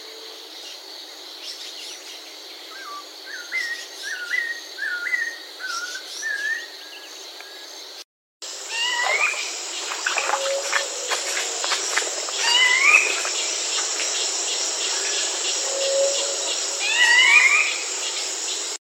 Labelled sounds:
Varzea Thrush (Turdus sanchezorum)